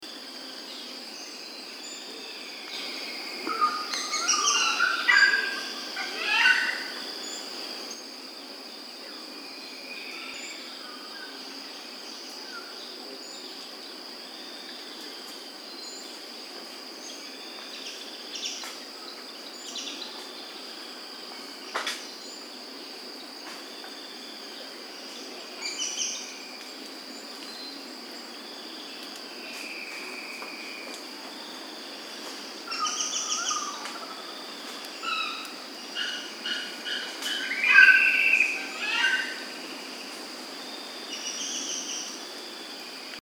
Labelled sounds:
Orange-footed Scrubfowl (Megapodius reinwardt)
- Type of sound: song
- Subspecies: reinwardt
- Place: Wulur, Damar Island, Southwest Maluku, Indonesia
- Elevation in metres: 200
- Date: 2013-10-25 07:30